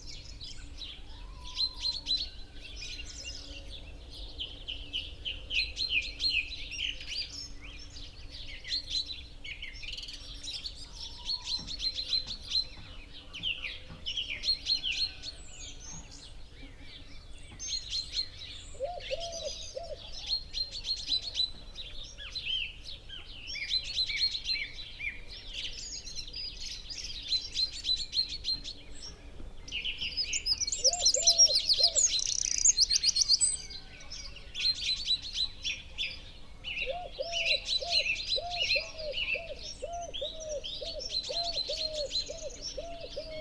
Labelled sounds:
Common Chaffinch (Fringilla coelebs)
- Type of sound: call